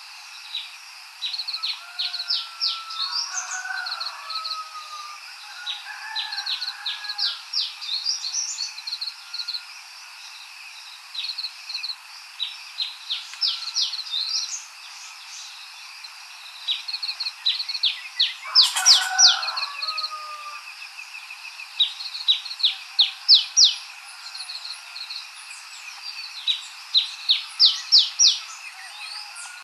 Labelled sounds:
Bronzy Sunbird (Nectarinia kilimensis)
- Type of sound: song